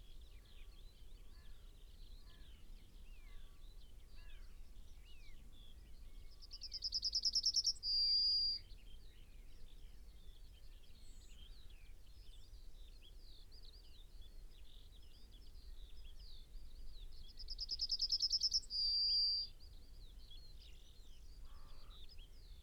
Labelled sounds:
Yellowhammer (Emberiza citrinella)
- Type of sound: song